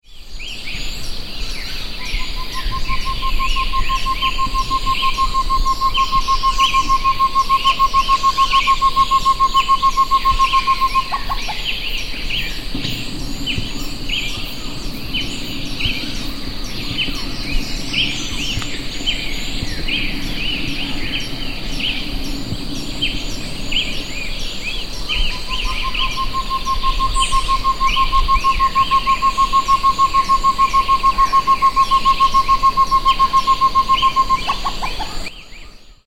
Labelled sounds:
Short-tailed Antthrush (Chamaeza campanisona)
- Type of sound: song
- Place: Intervales State Park, Guapiara, São Paulo State, Brazil
- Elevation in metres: 800